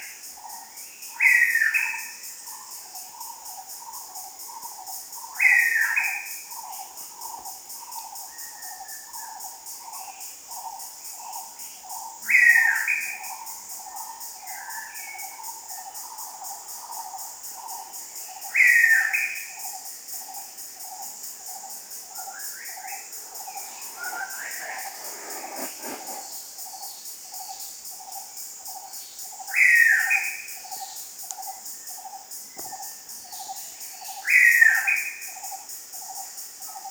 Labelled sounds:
Blue Pitta (Hydrornis cyaneus)
- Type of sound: song
- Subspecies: cyaneus
- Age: adult
- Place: eBird Hotspot: Khao Yai NP--Nong Phak Chi, Thailand
- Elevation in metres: 750
- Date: 2024-03-15 07:00